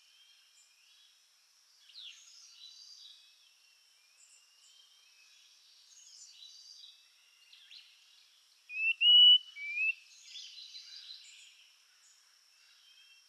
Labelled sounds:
Greater Pewee (Contopus pertinax)